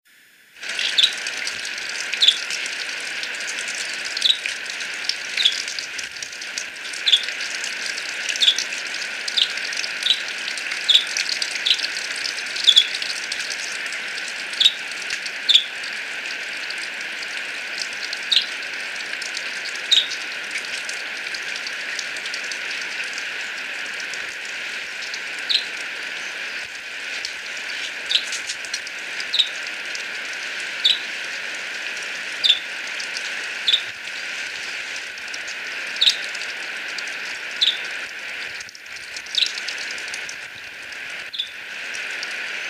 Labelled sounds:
Long-tailed Silky-flycatcher (Ptiliogonys caudatus)
- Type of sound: song
- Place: Dantica Lodge, San Gerardo de Dota, Dota, Cartago, Costa Rica
- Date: 2008-11-24